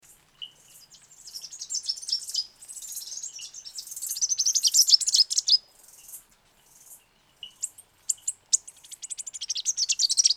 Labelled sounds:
Citrine Warbler (Myiothlypis luteoviridis)
- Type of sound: song
- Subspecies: luteoviridis
- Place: Acanama, Loja, Ecuador
- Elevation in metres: 3000
- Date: 2013-02-02 06:45
- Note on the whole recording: natural vocalization; songs from a bird located high in a dense patch of bamboo at the edge of a pasture and surrounded by elfin forest